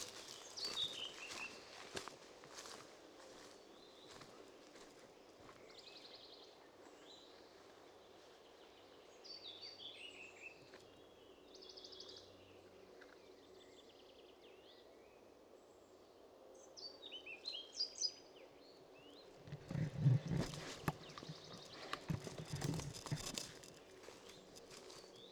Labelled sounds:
European Pied Flycatcher (Ficedula hypoleuca)
- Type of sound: song